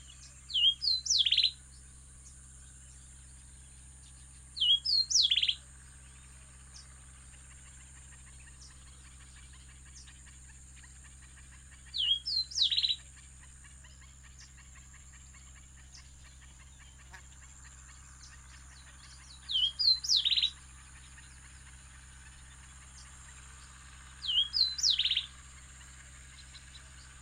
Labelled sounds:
Happy Wren (Pheugopedius felix)
- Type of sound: song